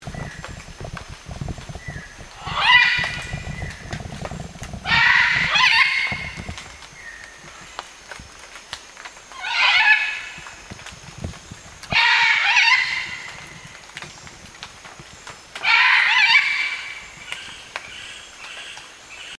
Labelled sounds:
Red-and-green Macaw (Ara chloropterus)
- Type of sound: call
- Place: Cristalino Jungle Lodge-Castanhiera Trail, Alta Floresta, Mato Grosso, Brazil
- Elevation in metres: 240
- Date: 2018-08-18 07:00